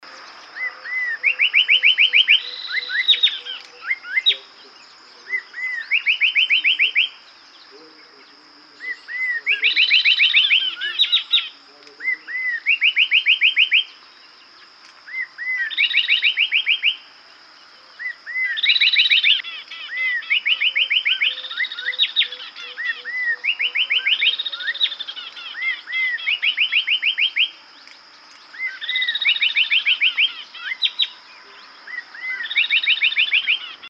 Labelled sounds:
Grey-capped Warbler (Eminia lepida)
- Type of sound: song
- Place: Hippo Point, Kisumu, Kisumu County, Kenya
- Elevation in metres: 1100
- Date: 2018-11-25 08:00